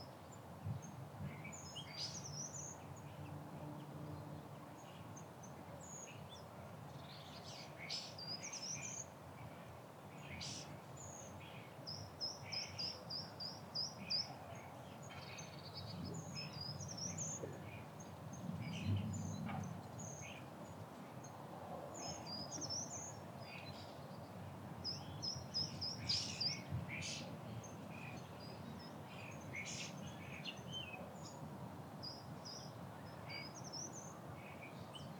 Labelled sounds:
Short-toed Treecreeper (Certhia brachydactyla)